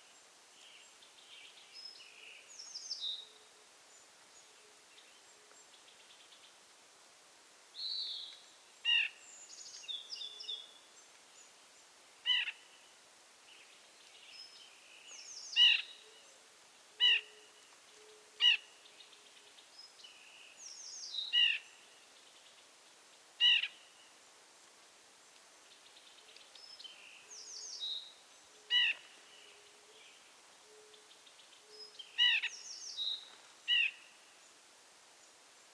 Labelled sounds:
White-breasted Nuthatch (Sitta carolinensis)
- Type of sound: call